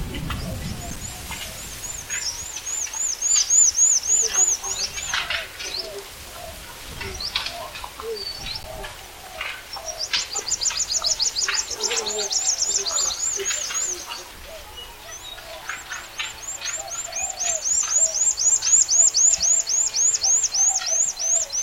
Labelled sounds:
Indochinese Bush Lark (Mirafra erythrocephala)